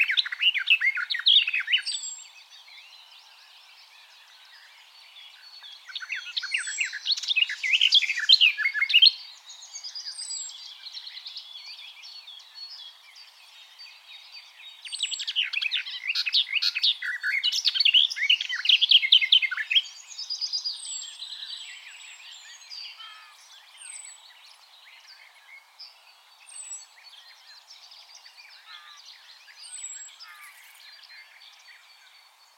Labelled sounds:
Garden Warbler (Sylvia borin)